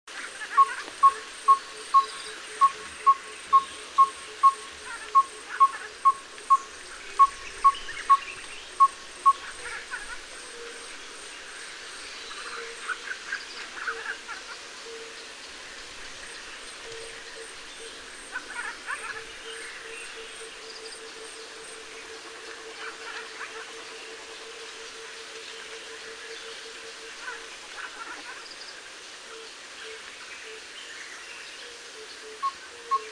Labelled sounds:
Yellow-rumped Tinkerbird (Pogoniulus bilineatus)
- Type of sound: song
- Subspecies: leucolaimus
- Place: feeder road to Sushen Forest, Ghana
- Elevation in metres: 135
- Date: 2016-01-15 08:40